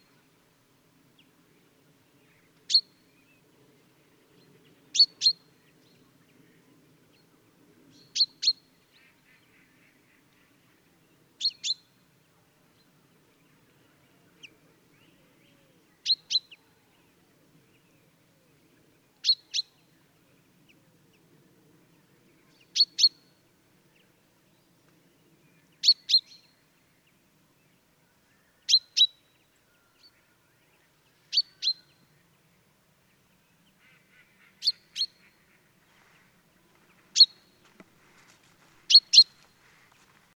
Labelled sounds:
Common Chaffinch (Fringilla coelebs)
- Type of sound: call